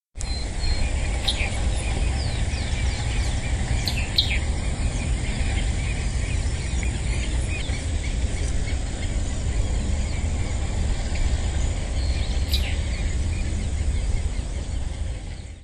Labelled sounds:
Black-backed Water Tyrant (Fluvicola albiventer)
- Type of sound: song
- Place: Nueve Hespérides-Departamento de Salto, Uruguay
- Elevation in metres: 20
- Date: 2018-10-22 08:30